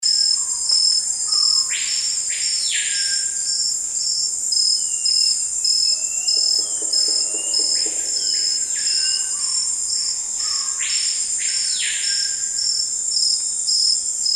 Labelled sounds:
Cinereous Mourner (Laniocera hypopyrra)
- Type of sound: song
- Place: San Lorenzo, Loreto, Peru
- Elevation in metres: 160
- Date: 2013-06-10 15:30